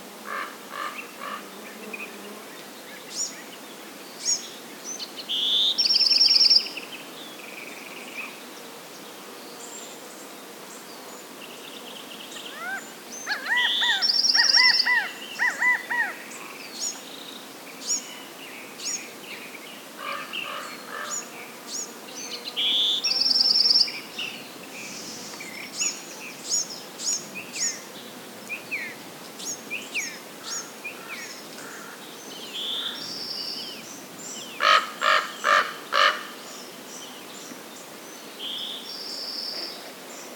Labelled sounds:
Bewick's Wren (Thryomanes bewickii)